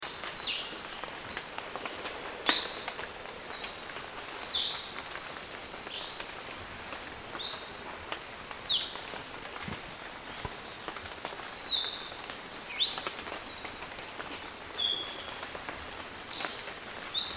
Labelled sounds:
Philippine Leaf Warbler (Phylloscopus olivaceus)
- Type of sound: call
- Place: Tarawakan, Tawi-Tawi, Sulu Archipelago, Philippines
- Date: 1998-01-01
- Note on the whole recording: bird singing overhead